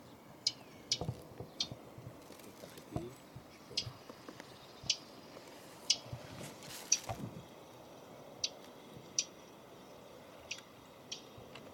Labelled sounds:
Dusky Warbler (Phylloscopus fuscatus)
- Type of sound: call
- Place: Aron, Mayenne, Pays de la Loire, France
- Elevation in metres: 120
- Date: 2021-01-09 09:00